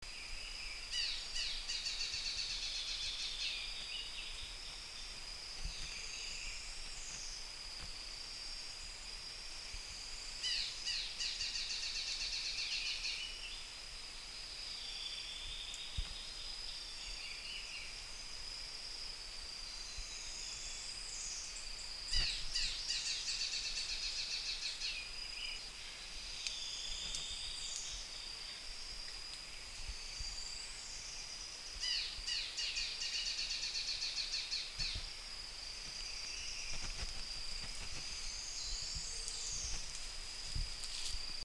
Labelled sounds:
Grey-hooded Flycatcher (Mionectes rufiventris)
- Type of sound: song
- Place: Rio Tigre, Guatambu, Santa Catarina, Brazil
- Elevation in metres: 290
- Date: 2009-09-26